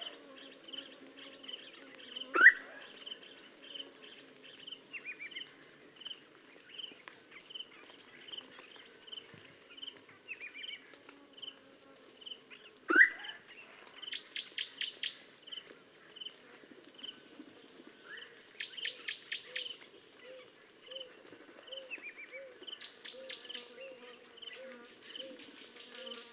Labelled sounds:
African Pitta (Pitta angolensis)
- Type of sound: song